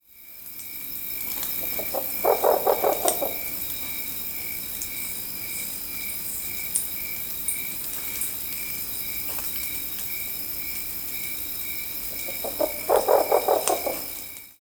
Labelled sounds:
Rusty-barred Owl (Strix hylophila)
- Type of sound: song
- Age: adult
- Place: Cuñá Pirú Lodge, departamento Cainguás, Misiones, Argentina
- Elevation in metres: 420
- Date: 2018-01-03 02:00